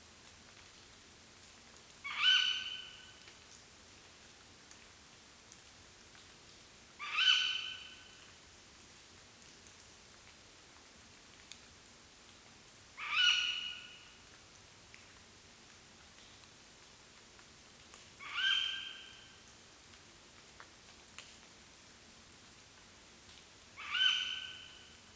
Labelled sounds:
Tawny Owl (Strix aluco)